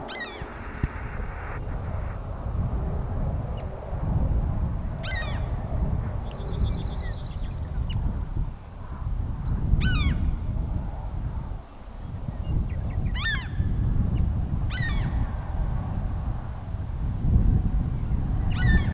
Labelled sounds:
Franklin's Gull (Leucophaeus pipixcan)
- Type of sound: flight call
- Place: Idaho (near Blackfoot), Bonneville County, Idaho, United States
- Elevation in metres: 1600
- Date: 2017-05-06 12:05
- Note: Edited: Using Raven Lite, I filtered out background noise (airplanes) above the frequency of the Franklin's Gull. Habitat: Flyover, wyoming sagebrush and utah juniper, lava fields, and lava tubes. Behavior: Flying overhead Plumage: Smaller gull, black head, and white body Sex: Unknown Weather: Overcast with brief light precipitation